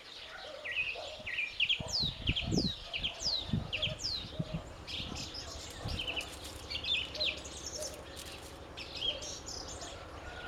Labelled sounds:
Song Thrush (Turdus philomelos)
- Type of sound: song